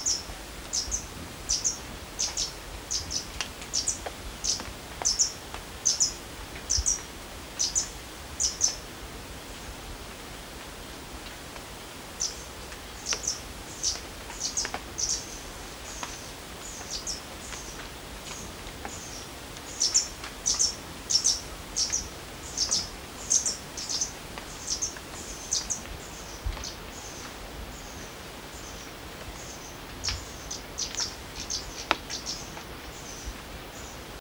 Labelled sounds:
Sparkling Violetear (Colibri coruscans)
- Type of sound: song